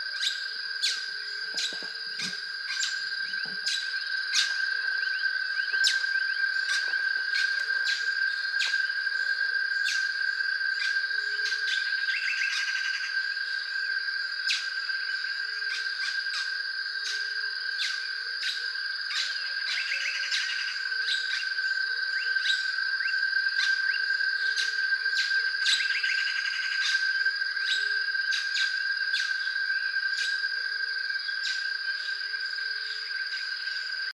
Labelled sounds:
Black-headed Saltator (Saltator atriceps)